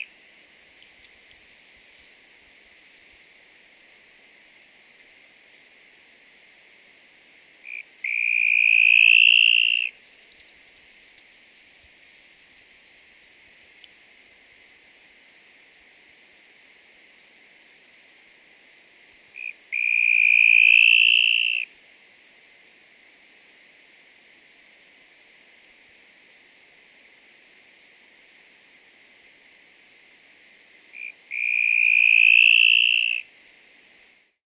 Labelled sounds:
Stripe-headed Antpitta (Grallaria andicolus)
- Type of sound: song